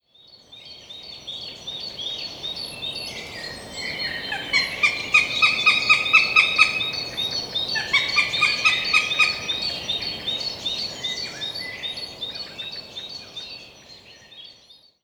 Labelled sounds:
Northern Goshawk (Accipiter gentilis)
- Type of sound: call
- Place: Uutela, Helsinki, Uusimaa, Finland
- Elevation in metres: 10
- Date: 2020-04-14 06:00